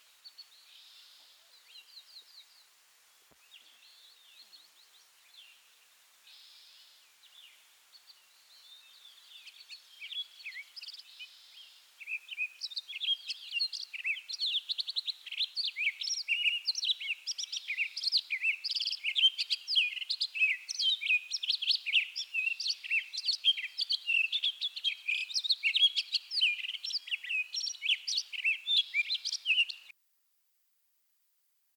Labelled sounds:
Townsend's Solitaire (Myadestes townsendi)
- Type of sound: song